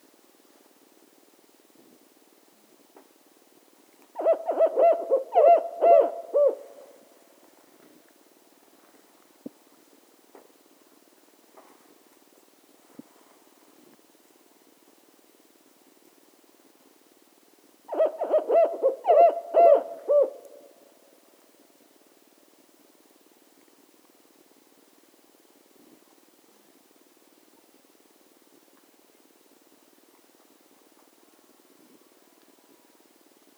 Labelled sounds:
Fulvous Owl (Strix fulvescens)
- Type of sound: song